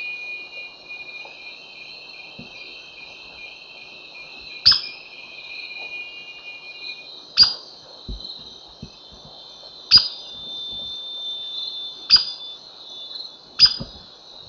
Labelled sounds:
Black-tailed Leaftosser (Sclerurus caudacutus)